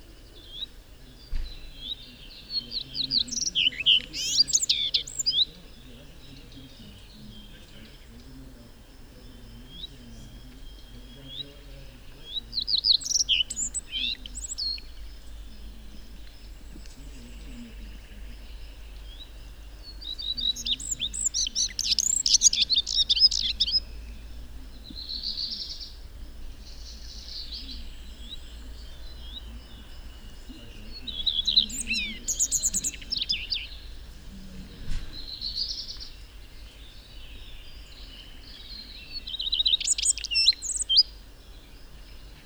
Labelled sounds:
Common Redstart (Phoenicurus phoenicurus)
- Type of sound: song